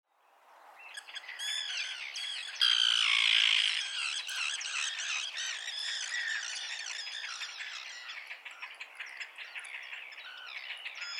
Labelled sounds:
Common Tern (Sterna hirundo)
- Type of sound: call
- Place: Waterwijk, Ypenburg, Den Haag, ZH, Netherlands
- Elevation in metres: -4
- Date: 2011-07-07 05:00
- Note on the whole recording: Group over fishing water. [52.037, 4.376, reworked recording 120908]